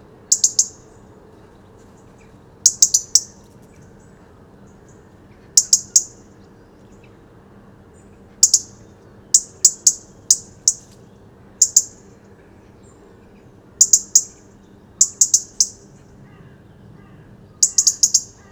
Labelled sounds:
European Robin (Erithacus rubecula)